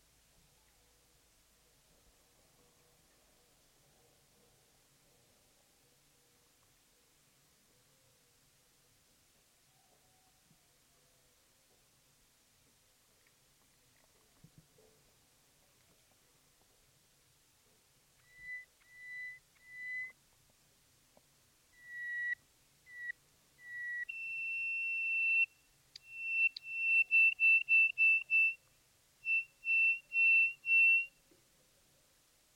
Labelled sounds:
Greater Hoopoe-Lark (Alaemon alaudipes)
- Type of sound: song